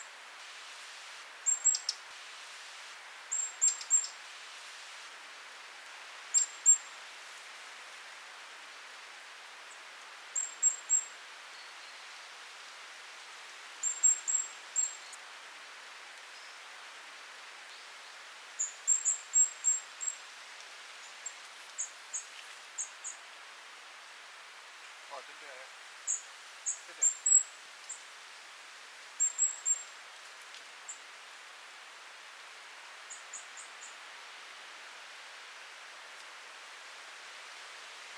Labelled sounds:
Common Firecrest (Regulus ignicapilla)
- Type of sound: call